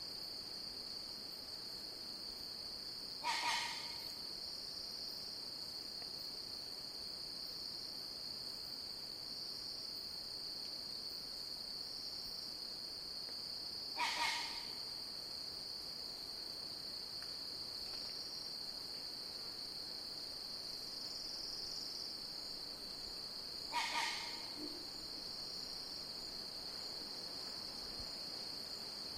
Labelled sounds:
Halmahera Paradise-crow (Lycocorax pyrrhopterus)
- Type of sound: alarm call
- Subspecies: morotensis
- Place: East Morotai, Morotai Island, North Maluku, Indonesia
- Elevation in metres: 800
- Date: 2014-07-02 12:58
- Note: Typical double-note call